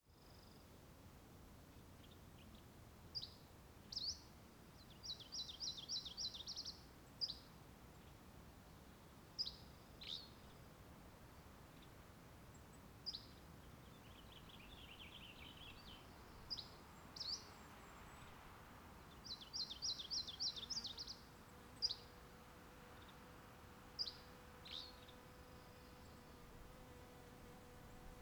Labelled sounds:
American Dusky Flycatcher (Empidonax oberholseri)
- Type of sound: song
- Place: Cle Elum, Kittitas County, Washington, United States
- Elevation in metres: 1300
- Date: 2021-06-12 11:30